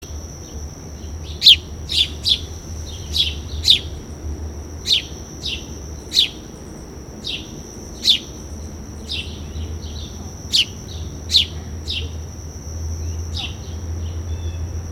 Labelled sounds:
House Sparrow (Passer domesticus)
- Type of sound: call, song
- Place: Glen Cove, Nassau, New York, United States
- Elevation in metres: 0
- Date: 2015-07-14 13:00